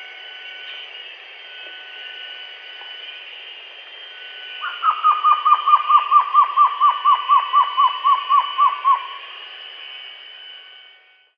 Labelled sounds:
Diard's Trogon (Harpactes diardii)
- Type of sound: song